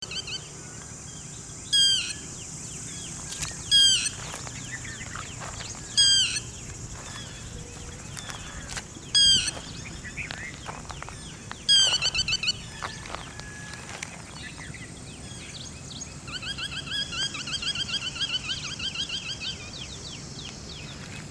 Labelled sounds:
Yellow-wattled Lapwing (Vanellus malabaricus)
- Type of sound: call
- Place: Manipal, Udupi, Karnataka, India
- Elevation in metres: 100
- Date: 2018-05-07 08:00